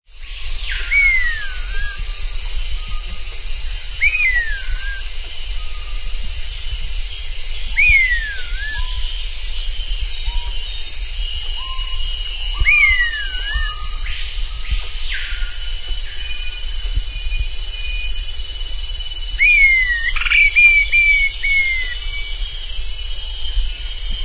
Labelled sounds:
Dusky-tailed Flatbill (Ramphotrigon fuscicauda)
- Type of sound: songs?
- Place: Peru Pantiacolla Lodge, Manu, Madre de Dios, Peru
- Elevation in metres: 450
- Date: 2010-10-06 09:30